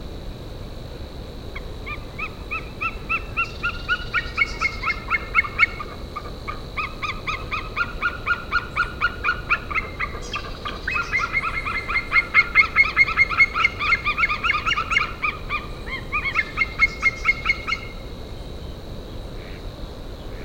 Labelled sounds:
White-tailed Eagle (Haliaeetus albicilla)
- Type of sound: call
- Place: Landkreis Vorpommern-Greifswald (near Bugewitz), Mecklenburg-Vorpommern, Germany
- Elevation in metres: 0
- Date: 2020-07-13 12:00